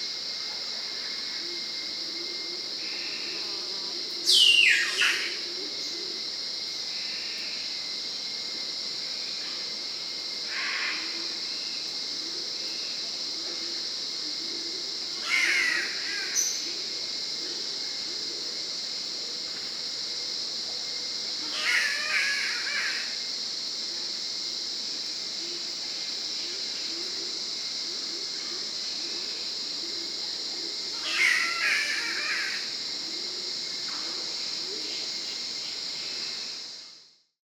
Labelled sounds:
Spotted Catbird (Ailuroedus maculosus)